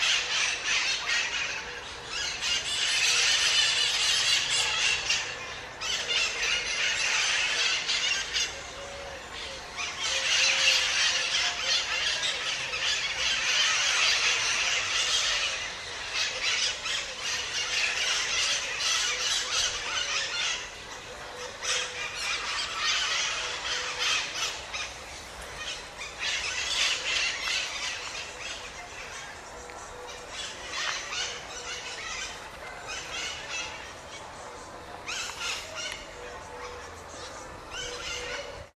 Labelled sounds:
Red-masked Parakeet (Psittacara erythrogenys)